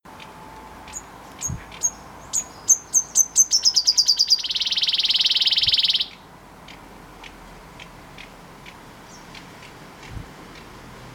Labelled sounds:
Knysna Warbler (Bradypterus sylvaticus)
- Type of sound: alarm call, song
- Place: Port Alfred, Western District, Eastern Cape, South Africa
- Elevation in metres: 20
- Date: 2015-07-12 15:00
- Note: Two individuals calling from dense cover. First bird is giving loud song and second a soft alarm call